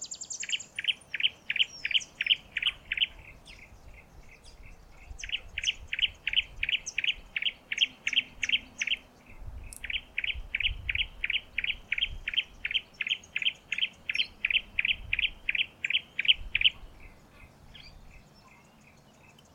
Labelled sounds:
Yellow-breasted Apalis (Apalis flavida)
- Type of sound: song